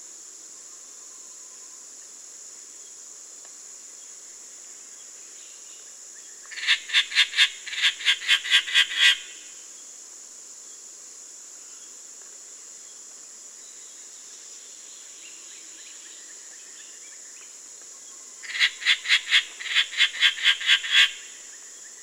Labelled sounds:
Bornean Black Magpie (Platysmurus aterrimus)
- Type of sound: call